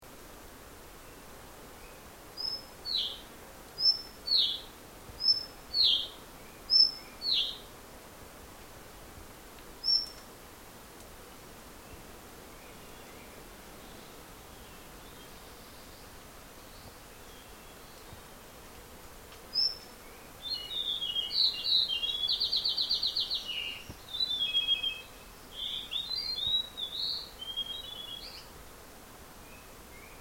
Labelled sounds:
White-browed Shortwing (Brachypteryx montana)
- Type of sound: song
- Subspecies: brunneiceps
- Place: Negros; Mt. Canlaon, Philippines
- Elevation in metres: 1900
- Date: 2010-05-03
- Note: Previously published on AVoCet as AV10757. Certainty: 100%. ID determined by: seen well; brown-faced blue form. GPS: estimate from Google Earth. could include calls